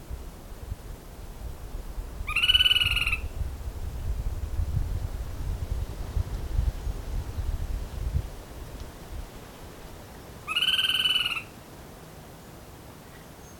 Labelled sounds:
Spillmann's Tapaculo (Scytalopus spillmanni)
- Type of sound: song